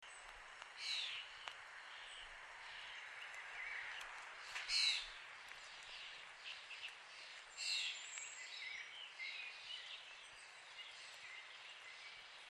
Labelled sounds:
Spotless Starling (Sturnus unicolor)
- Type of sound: call
- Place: Albufeira de Pisões, Aldeia Nova, Montalegre, Vila Real, Portugal
- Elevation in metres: 900
- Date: 2016-05-28 19:02